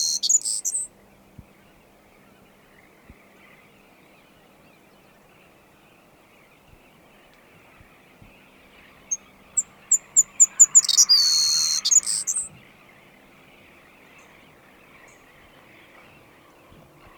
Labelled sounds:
Savannah Sparrow (Passerculus sandwichensis)
- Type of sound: song